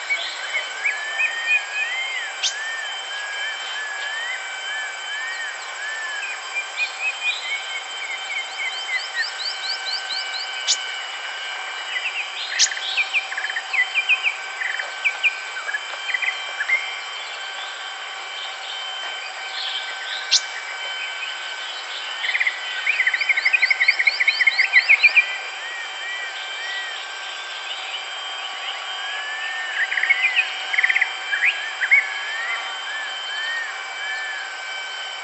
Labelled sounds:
Little Green Pigeon (Treron olax)
- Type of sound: song
- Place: Andulau Forest Reserve, Belait, Brunei
- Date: 2021-05-24 08:08
- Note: Soft undulating whistle around 2khz. Four birds seen (3 males and 1 female) but unclear which/if multiple birds were singing. Post processed with low pass filter at 3khz and high pass filter at 1khz. Acknowledgements: I took this sound recording during a fieldwork as a member of the Avian Evolution Lab from the National University of Singapore. Also thanks to Laura and Ulmar for coordinating the fieldwork